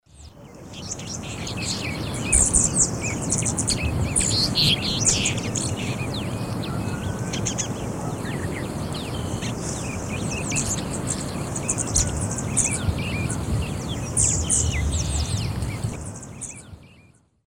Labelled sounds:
Sulphur-throated Finch (Sicalis taczanowskii)
- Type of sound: call
- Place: Guayas: Salinas, Ecuador
- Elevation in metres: 10